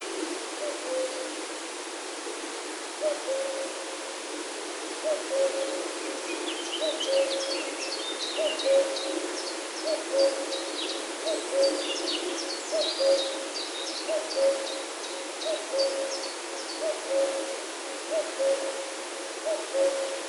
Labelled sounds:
Common Cuckoo (Cuculus canorus)
- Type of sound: song
- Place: East of awo-Senioren Haunstetten - near Augsburg, Germany
- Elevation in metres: 500
- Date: 2015-06-12 14:30
- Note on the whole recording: "some 'songs' (same bird!!?)-same habitat-this afternoon" --- in mixed forest --- sound was trapped